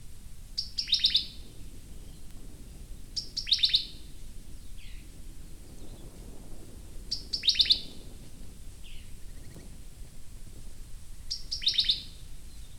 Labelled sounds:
Cabanis's Wren (Cantorchilus modestus)
- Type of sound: call
- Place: Canyon del Sumidero, Chiapas, Mexico
- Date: 2003-04-15 11:00
- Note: ID certainty 100%. (Archiv. tape 167 side B track 26 seq. A)